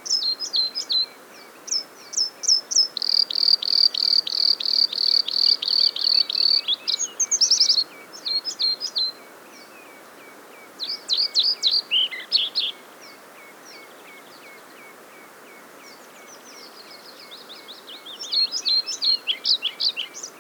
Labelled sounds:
Bluethroat (Luscinia svecica)
- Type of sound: song